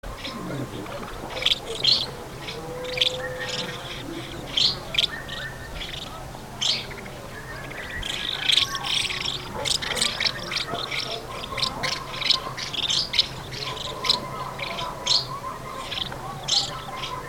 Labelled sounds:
Common House Martin (Delichon urbicum)
- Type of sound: call, flight call
- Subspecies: lagopodum
- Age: adult, juvenile
- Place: Khonuu, Momskiy Natsional'nyy Ulus, Respublika Sakha (Yakutiya), Russian Federation
- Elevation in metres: 200
- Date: 2018-07-19 07:30